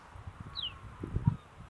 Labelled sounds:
Lapland Longspur (Calcarius lapponicus)
- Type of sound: flight call
- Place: North Norfolk District (near Cley next the Sea), Norfolk, England, United Kingdom
- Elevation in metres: 0
- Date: 2017-01-29 07:30